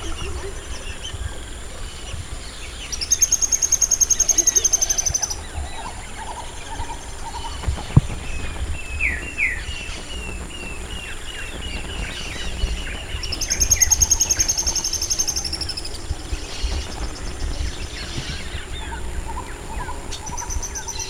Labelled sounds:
Varzea Piculet (Picumnus varzeae)
- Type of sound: song